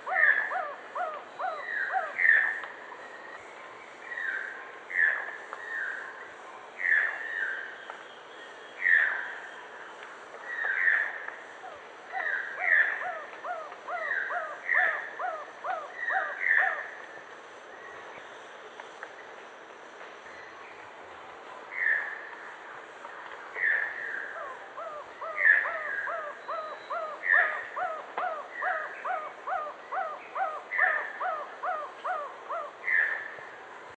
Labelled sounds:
Black-tailed Trogon (Trogon melanurus)
- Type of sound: subsong